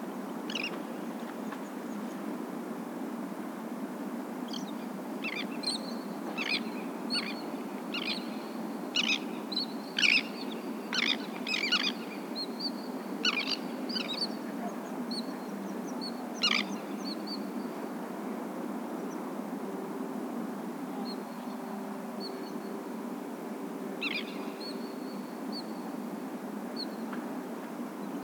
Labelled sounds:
Elegant Tern (Thalasseus elegans)
- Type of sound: call